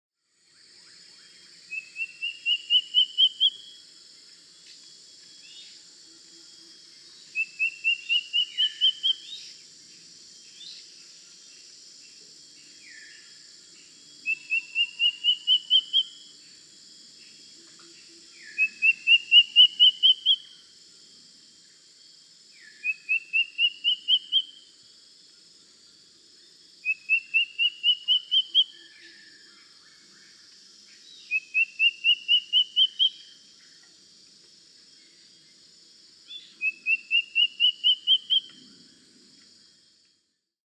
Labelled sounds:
Square-tailed Drongo-Cuckoo (Surniculus lugubris)
- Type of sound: song
- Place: Tahan hide. Taman Negara, Pahang, Malaysia
- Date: 2014-05-29 17:00